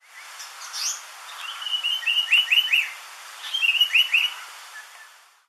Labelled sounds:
African Paradise Flycatcher (Terpsiphone viridis)
- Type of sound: song
- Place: Port Alfred, Eastern Cape, South Africa
- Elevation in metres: 0
- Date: 2015-10-23 08:57